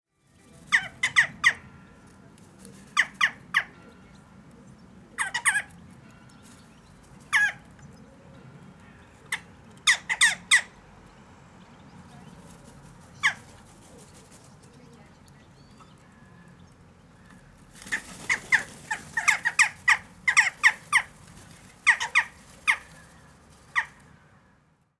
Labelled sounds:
Western Jackdaw (Coloeus monedula)
- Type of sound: call
- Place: Cordes-sur-Ciel, Tarn, Occitanie, France
- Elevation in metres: 280
- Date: 2022-01-21 09:30
- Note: High-pass filtered. dc-r302+ stereo clippy xlr em272